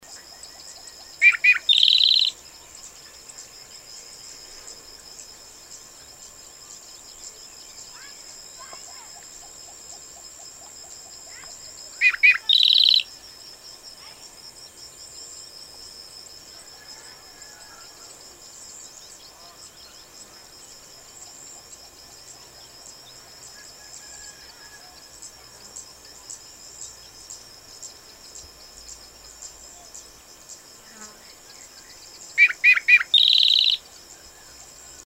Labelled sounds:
Madagascar Swamp Warbler (Acrocephalus newtoni)
- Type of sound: song
- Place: Tulear plains, Madagascar
- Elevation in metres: 0
- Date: 2013-11-13 08:00